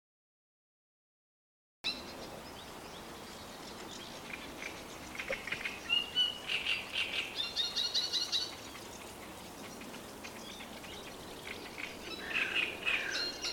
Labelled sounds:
Great Reed Warbler (Acrocephalus arundinaceus)
- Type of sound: song
- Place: eBird hotspot: Stawy Raszyńskie, Warsaw, Poland
- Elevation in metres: 100
- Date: 2022-05-05 08:30
- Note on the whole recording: Recorded with my ZOOM H5 Handy Recorder. High Pass Filter applied with Audacity. This bird was very close, but I could not see the bird in the reeds